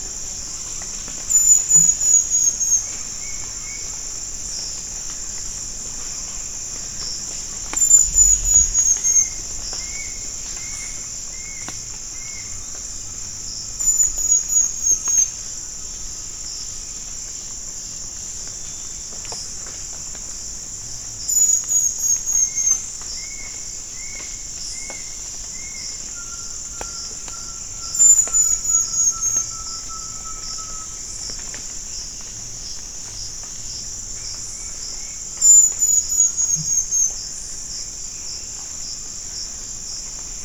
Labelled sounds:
White-eyed Stipplethroat (Epinecrophylla leucophthalma)
- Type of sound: song